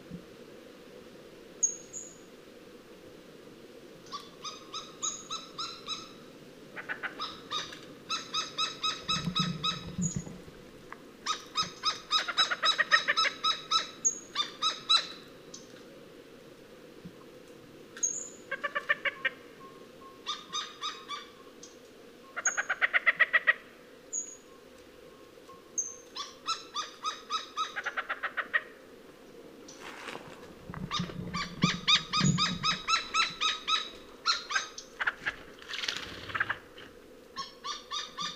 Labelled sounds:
Elegant Trogon (Trogon elegans)
- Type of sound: call